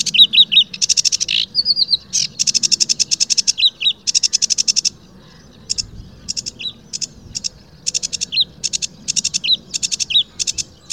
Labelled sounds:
Sedge Warbler (Acrocephalus schoenobaenus)
- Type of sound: song